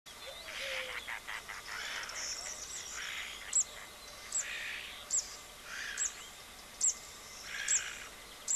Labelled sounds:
Eurasian Hoopoe (Upupa epops)
- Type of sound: call
- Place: embalse del gergal, sevilla, andalucía, Spain
- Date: 2016-03-14